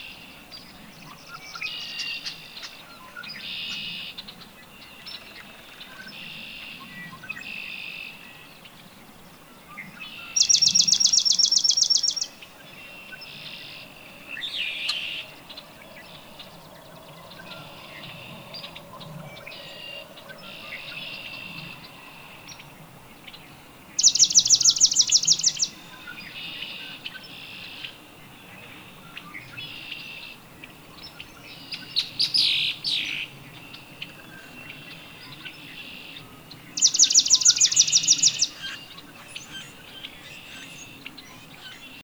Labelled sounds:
Swamp Sparrow (Melospiza georgiana)
- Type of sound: song